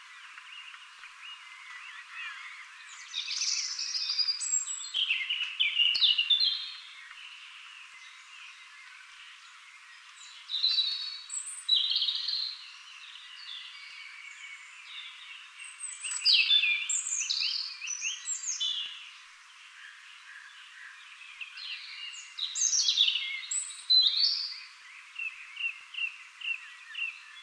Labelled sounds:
European Robin (Erithacus rubecula)
- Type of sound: song
- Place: Chartreuse mountains, France
- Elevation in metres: 1380
- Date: 2012-05-10 20:00